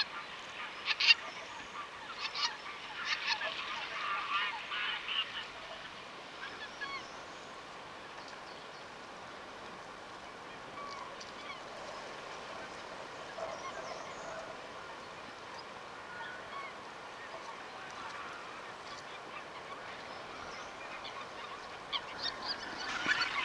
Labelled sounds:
Greater White-fronted Goose (Anser albifrons)